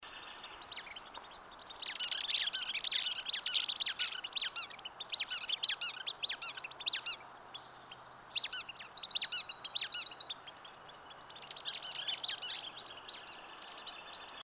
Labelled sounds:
Brown-headed Nuthatch (Sitta pusilla)
- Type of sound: call
- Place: White Oak (near Newport), Carteret County, North Carolina, United States
- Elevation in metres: 10
- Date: 2021-04-05 07:43